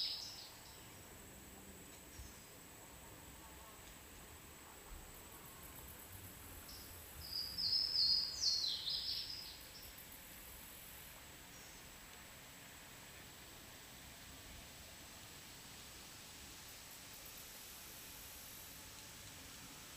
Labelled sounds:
Louisiana Waterthrush (Parkesia motacilla)